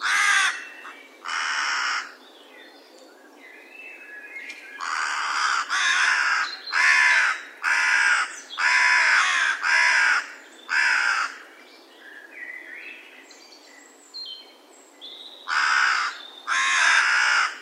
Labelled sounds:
Carrion Crow (Corvus corone)
- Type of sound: call